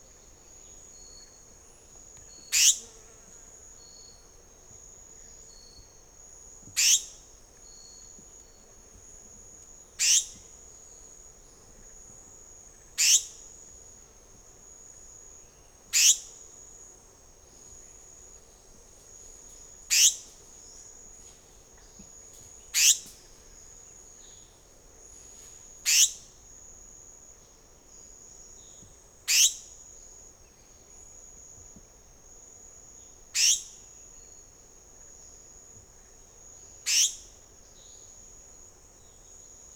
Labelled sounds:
Black-cheeked Gnateater (Conopophaga melanops)